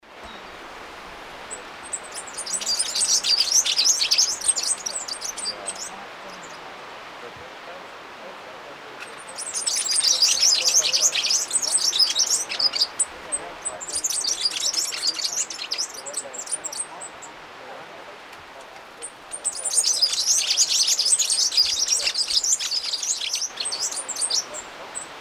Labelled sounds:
Yellow-thighed Brushfinch (Atlapetes tibialis)
- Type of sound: call, song
- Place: Sevegre Lodge, San Gerardo de Dota, Costa Rica
- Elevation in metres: 1200
- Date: 2012-07-01
- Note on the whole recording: river noise in the background